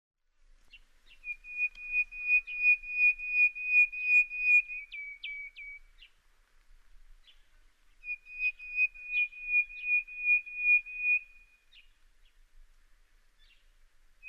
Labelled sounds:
Chestnut Quail-thrush (Cinclosoma castanotum)
- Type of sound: song
- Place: Old Calder Highway, Hattah, Victoria, Australia
- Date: 2023-10-19 16:00